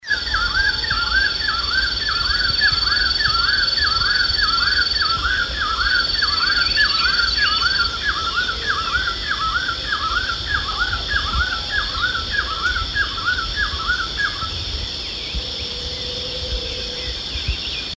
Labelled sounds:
Rufous-breasted Wood Quail (Odontophorus speciosus)
- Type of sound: song
- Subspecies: soderstromii
- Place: Zamora-Chinchipe: SE Zumba: turnoff to Chito on La Chonta - El Chorro road, Ecuador
- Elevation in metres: 1150
- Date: 2003-02-09 7:01